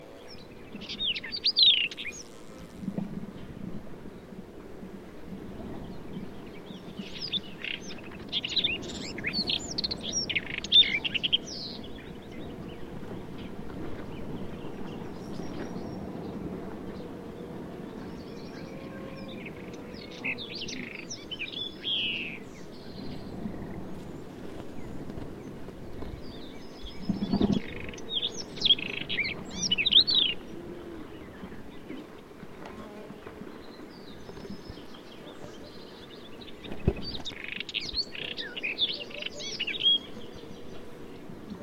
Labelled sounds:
White-throated Robin (Irania gutturalis)
- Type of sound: song
- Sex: male
- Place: Kashkadarya Province, Uzbekistan
- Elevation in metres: 1700
- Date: 2006-04-25 10:30